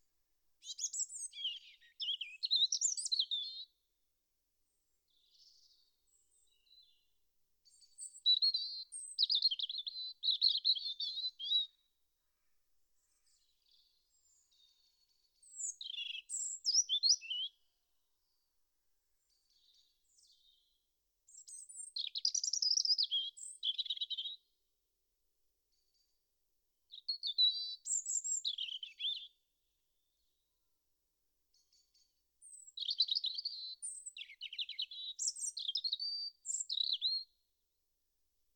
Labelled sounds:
European Robin (Erithacus rubecula)
- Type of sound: song